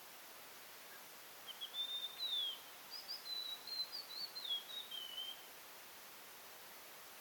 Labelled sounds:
Crested Lark (Galerida cristata)
- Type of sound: flight call
- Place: Córdoba (near Santa Cruz), Córdoba, Andalucía, Spain
- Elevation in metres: 280
- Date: 2022-07-06